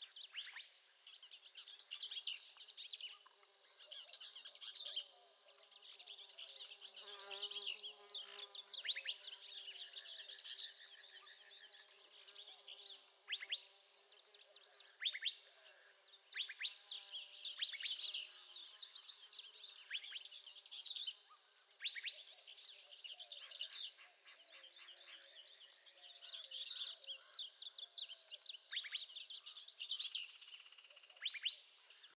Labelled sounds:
Curve-billed Thrasher (Toxostoma curvirostre)
- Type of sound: call